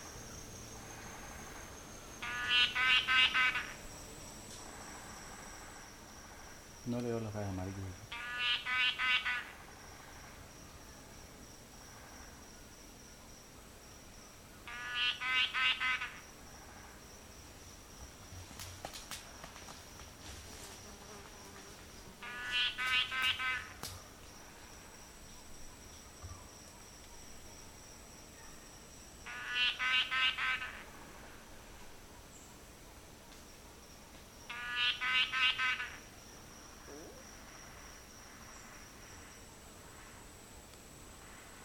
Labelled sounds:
Saffron-crested Tyrant-Manakin (Neopelma chrysocephalum)